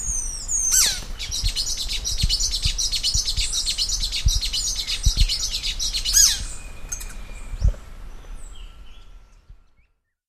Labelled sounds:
Magpie Tanager (Cissopis leverianus)
- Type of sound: song
- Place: Hotel Donati, Itatiaia NP, Rio de Janeiro state, Brazil
- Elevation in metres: 1100
- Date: 2016-08-29 08:00